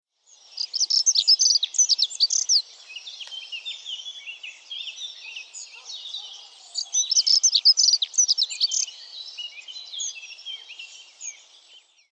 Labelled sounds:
Dunnock (Prunella modularis)
- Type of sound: song
- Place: As Raposeiras, San Cristobo de Lema, Carballo, Galicia, Spain
- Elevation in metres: 20
- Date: 2022-05-16 09:00